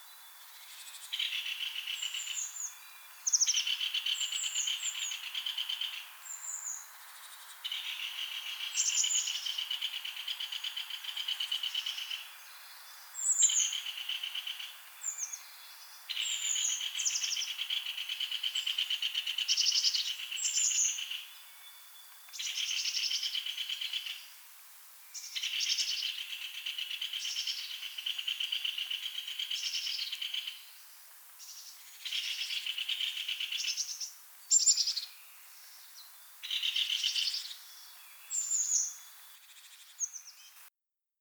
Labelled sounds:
Middle Spotted Woodpecker (Dendrocoptes medius)